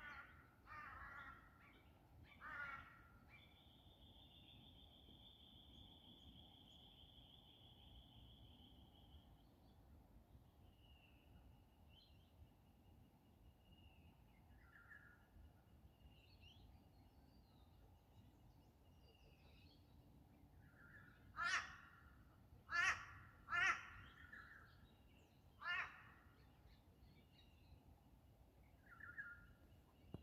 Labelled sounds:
Fan-tailed Cuckoo (Cacomantis flabelliformis)